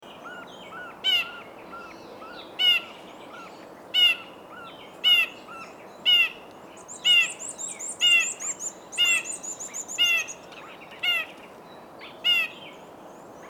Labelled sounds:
Red-fronted Barbet (Tricholaema diademata)
- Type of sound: call
- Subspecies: massaica
- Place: Swara Acacia Camp, Athi River, Kenya
- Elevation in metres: 1600
- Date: 2017-04-01 10:00